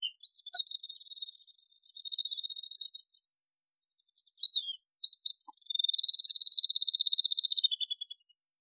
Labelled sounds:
Alpine Swift (Tachymarptis melba)
- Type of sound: flight call
- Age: adult
- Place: Campo de Cariñena (near Muel), Zaragoza, Aragon, Spain
- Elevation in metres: 440
- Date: 2023-04-25 12:30